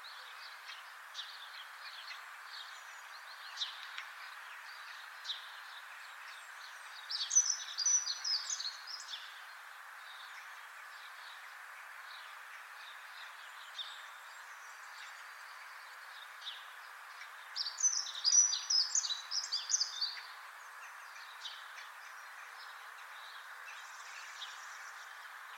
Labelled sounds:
Dunnock (Prunella modularis)
- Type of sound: song